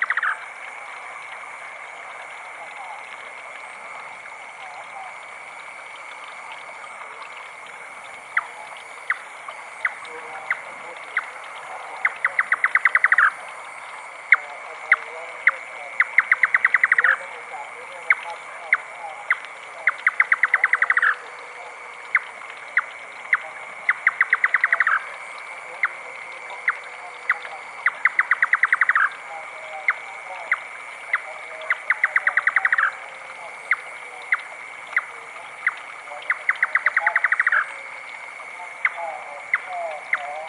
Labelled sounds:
Indian Nightjar (Caprimulgus asiaticus)
- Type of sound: song